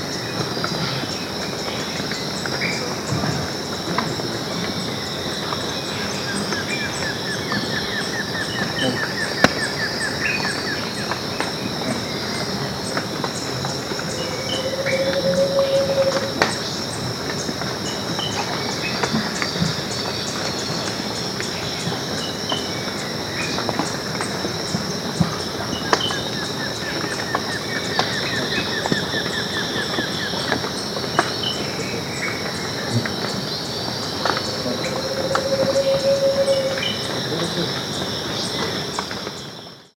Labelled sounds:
Scaled Antpitta (Grallaria guatimalensis)
- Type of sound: song